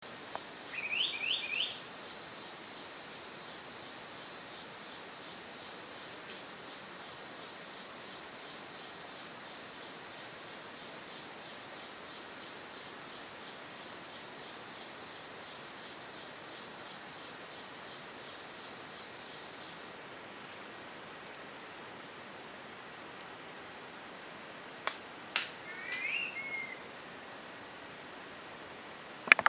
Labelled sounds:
Helmeted Manakin (Antilophia galeata)
- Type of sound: song
- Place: Porto Estrela, Mato Grosso, Brazil
- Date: 2017-08-29 16:00